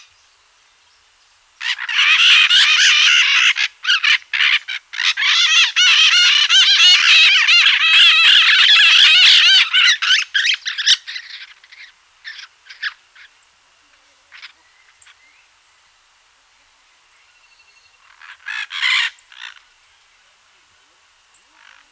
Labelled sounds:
Scarlet-fronted Parakeet (Psittacara wagleri)
- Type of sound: call